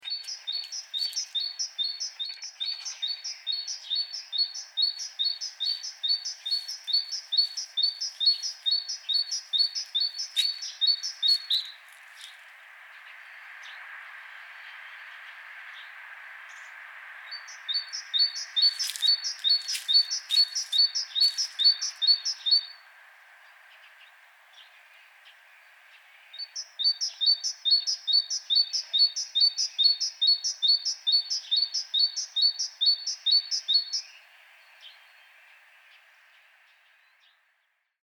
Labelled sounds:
Great Tit (Parus major)
- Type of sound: song
- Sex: male
- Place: Mława (near Mlawa), Mława County, Masovian Voivodeship, Poland
- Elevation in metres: 140
- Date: 2014-03-13 15:00
- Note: Same birds XC169869 & XC169870 & XC169873. Street noise. Habitat: garden in the suburbs